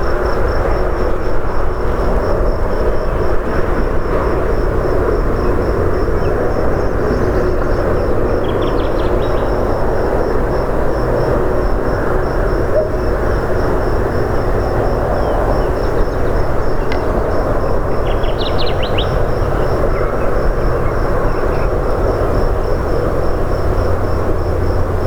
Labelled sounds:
Kirtland's Warbler (Setophaga kirtlandii)